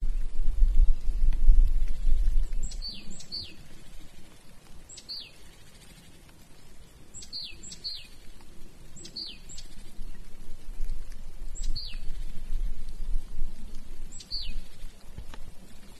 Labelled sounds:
Great Tit (Parus major)
- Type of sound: call
- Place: Cérilly, Allier, Auvergne-Rhône-Alpes, France
- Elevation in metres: 340
- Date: 2016-12-22 10:00